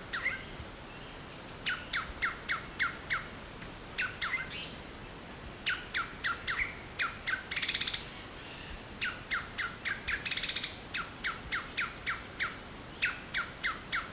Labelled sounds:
Yellow-eyed Bristlebill (Bleda ugandae)
- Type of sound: call